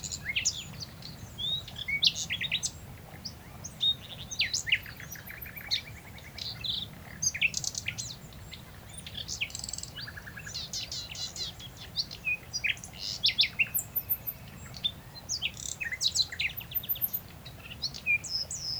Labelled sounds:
Common Nightingale (Luscinia megarhynchos)
- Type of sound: song